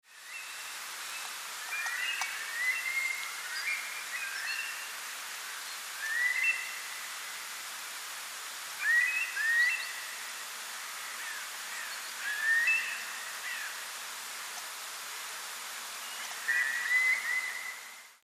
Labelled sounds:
Eurasian Curlew (Numenius arquata)
- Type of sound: call, calls migrating birds
- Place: h Germany ZPB Erisk. FN
- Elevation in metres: 400
- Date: 2011-11-19 08:50